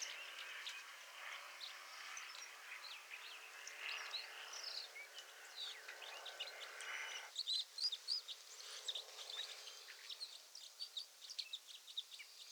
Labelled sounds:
Red Crossbill (Loxia curvirostra)